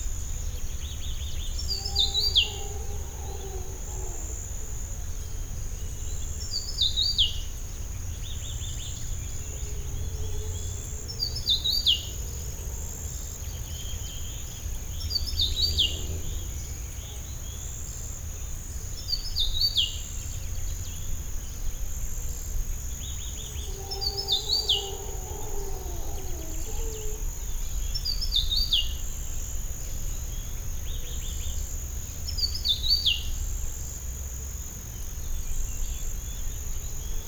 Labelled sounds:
Isthmian Wren (Cantorchilus elutus)
- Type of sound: song